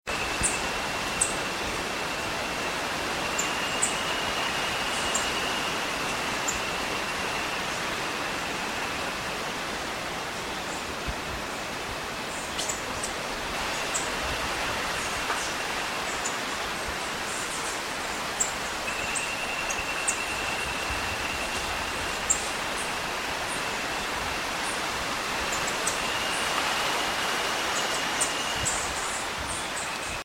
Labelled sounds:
Green-naped Tanager (Tangara fucosa)
- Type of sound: call
- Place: cloud forest above Pirre Camp, Cerro Pirre, Darien, Panama
- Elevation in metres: 1450
- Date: 2009-06-25 9:30